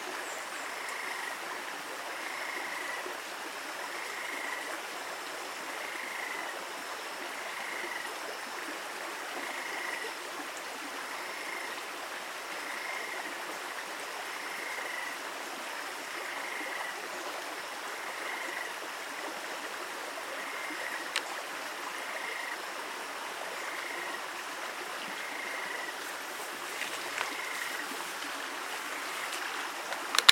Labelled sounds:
Stiles's Tapaculo (Scytalopus stilesi)
- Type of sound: song